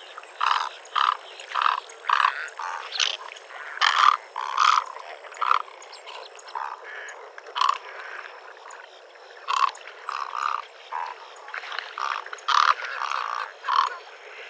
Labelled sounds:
Great Egret (Ardea alba)
- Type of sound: call